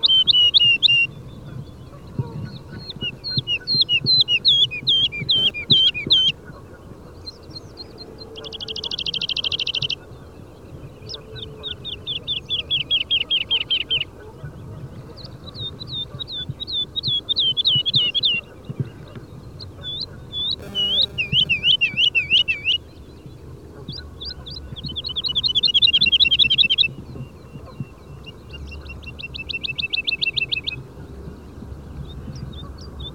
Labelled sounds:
Woodlark (Lullula arborea)
- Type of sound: song